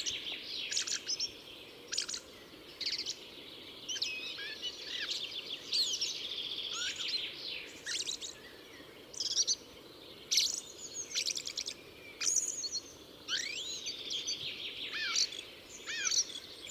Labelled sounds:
Common Blackbird (Turdus merula)